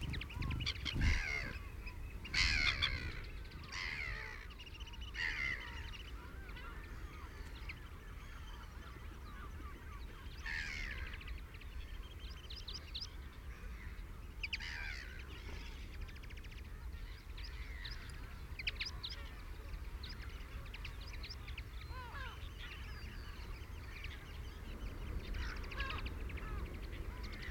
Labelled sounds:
Common Linnet (Linaria cannabina)